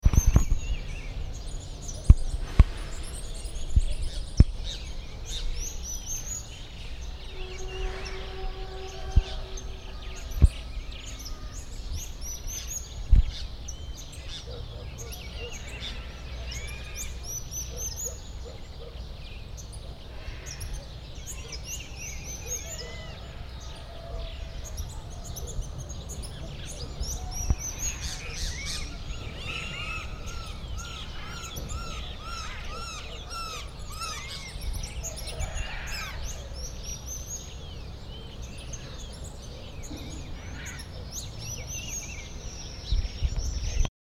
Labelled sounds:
Crowned Slaty Flycatcher (Griseotyrannus aurantioatrocristatus)
- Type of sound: call
- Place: Iporá, State of Goiás, Brazil
- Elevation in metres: 650
- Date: 2011-09-27 6:04